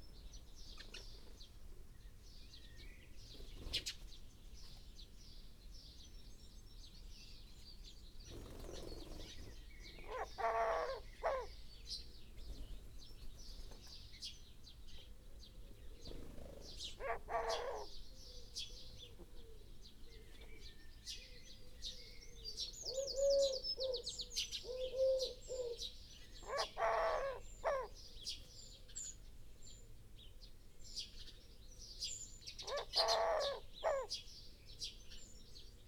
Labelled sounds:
Eurasian Collared Dove (Streptopelia decaocto)